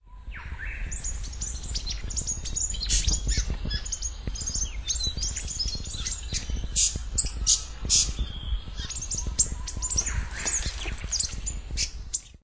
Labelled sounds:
Buff-rumped Thornbill (Acanthiza reguloides)
- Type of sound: song
- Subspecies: reguloides
- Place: South Gundagai, New South Wales, Australia
- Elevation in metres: 460
- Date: 2013-10-15 08:30